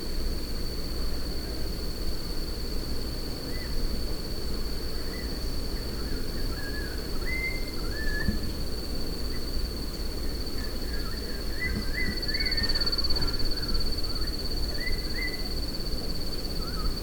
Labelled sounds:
Chestnut-hooded Laughingthrush (Pterorhinus treacheri)
- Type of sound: song